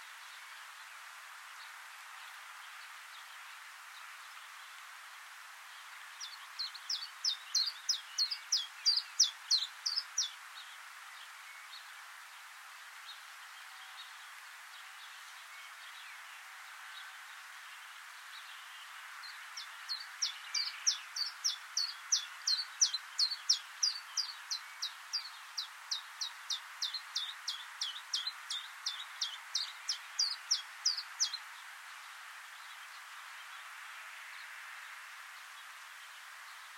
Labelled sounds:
Common Chiffchaff (Phylloscopus collybita)
- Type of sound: song